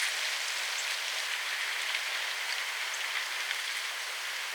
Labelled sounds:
Little Bunting (Emberiza pusilla)
- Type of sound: call, flight call
- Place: Ouessant, Finistère, Bretagne, France
- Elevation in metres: 10
- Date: 2017-11-01 13:00